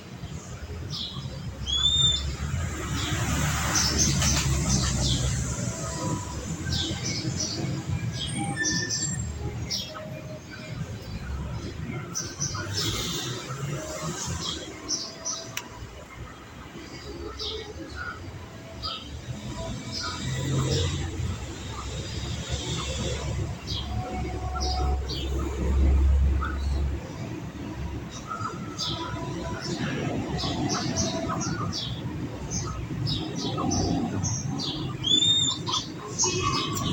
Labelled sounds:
Southern Beardless Tyrannulet (Camptostoma obsoletum)
- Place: Los Esteros (near Manta), Manta, Manabí, Ecuador
- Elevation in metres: 20
- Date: 2022-08-26 10:41